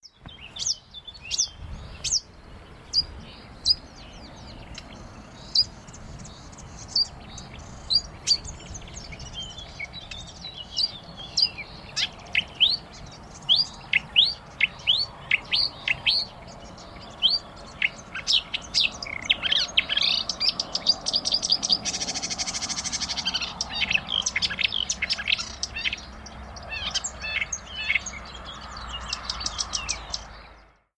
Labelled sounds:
Marsh Warbler (Acrocephalus palustris)
- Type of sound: song
- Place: Berlin, Berlin, Germany
- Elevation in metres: 70
- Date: 2012-07-01 00:00